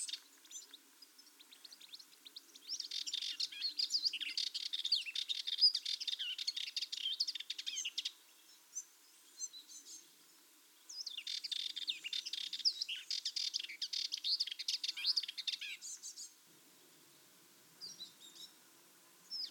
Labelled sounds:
Sardinian Warbler (Curruca melanocephala)
- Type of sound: song